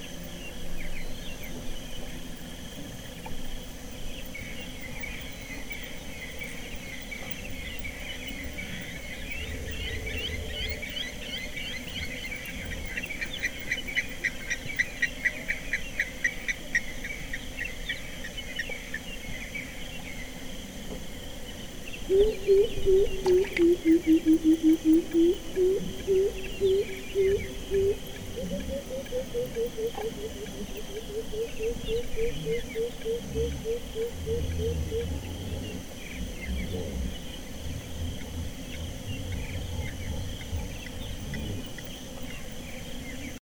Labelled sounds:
Coppery-tailed Coucal (Centropus cupreicaudus)